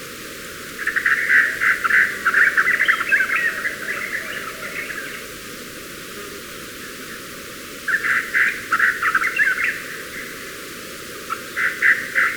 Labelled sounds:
Little Greenbul (Eurillas virens)